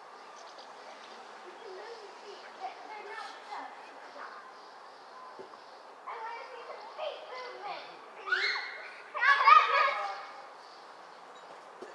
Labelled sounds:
Common House Martin (Delichon urbicum)
- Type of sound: flight call